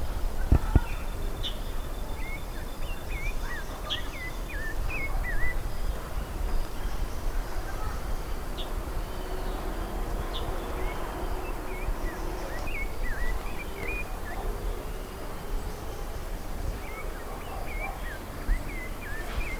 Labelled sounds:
Rufous-bellied Thrush (Turdus rufiventris)
- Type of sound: song